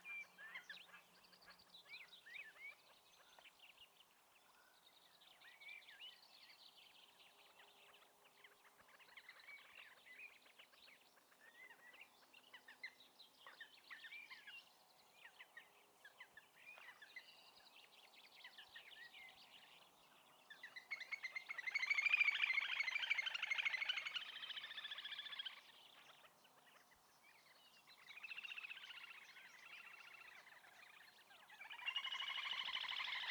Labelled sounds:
Little Grebe (Tachybaptus ruficollis)
- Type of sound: song